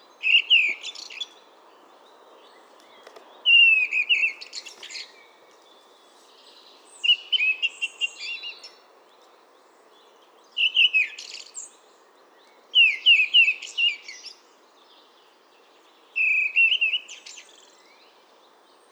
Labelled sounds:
Mistle Thrush (Turdus viscivorus)
- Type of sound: song